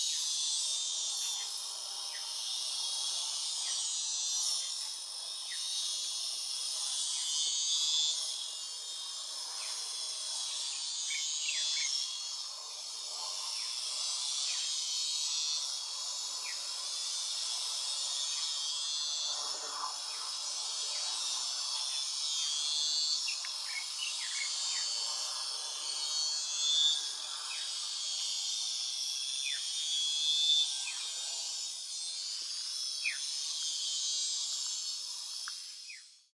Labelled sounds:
Masked Laughingthrush (Pterorhinus perspicillatus)
- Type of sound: call